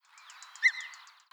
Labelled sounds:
Red-gartered Coot (Fulica armillata)
- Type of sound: call
- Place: Estero San Sebastián, San Antonio, Región de Valparaíso, Chile
- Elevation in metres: 10
- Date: 2017-07-08 18:00
- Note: The bird swam in front of us vocalizing this acoustic signal. I classified this as an alarm call